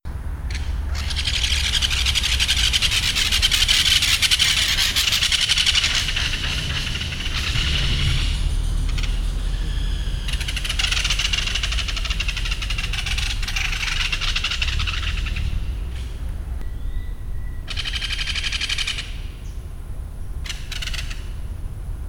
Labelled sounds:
Ringed Kingfisher (Megaceryle torquata)
- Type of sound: call
- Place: Old Gamboa Road, Panama Province, Panama
- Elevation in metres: 90
- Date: 2017-11-14 08:22
- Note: A male and female were perched above the water, within 1 m of one another. A second male showed up and the pair flew up, calling, and the three met in the air calling at one another